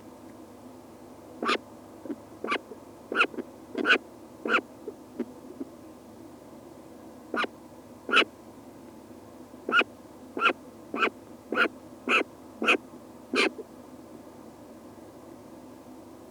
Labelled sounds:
Snow Petrel (Pagodroma nivea)
- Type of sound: call